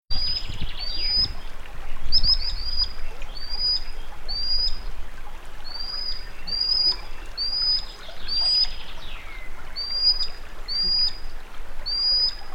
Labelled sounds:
Common Sandpiper (Actitis hypoleucos)
- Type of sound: alarm call
- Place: Gmina Komańcza (near Darow), sanocki, Województwo podkarpackie, Poland
- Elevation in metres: 420
- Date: 2018-05-29 18:20
- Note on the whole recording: 2 sitting birds with flightless young, same as XC422055 - XC422062